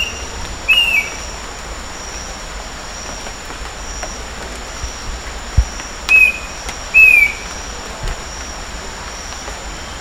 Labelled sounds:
Chestnut-backed Antbird (Poliocrania exsul)
- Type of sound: song